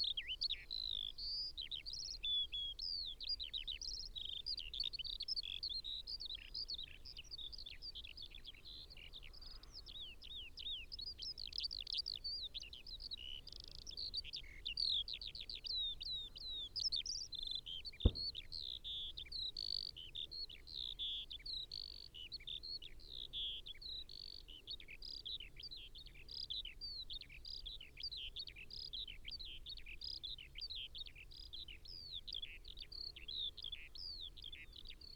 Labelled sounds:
Eurasian Skylark (Alauda arvensis)
- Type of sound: song